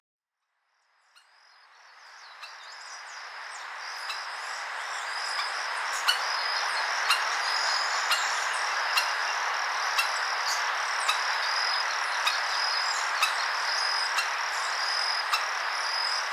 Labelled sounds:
Slaty-breasted Wood Rail (Aramides saracura)
- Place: Guarau, Peruibe, Sao Paulo, Brazil
- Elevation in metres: 10
- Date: 2020-11-14 05:27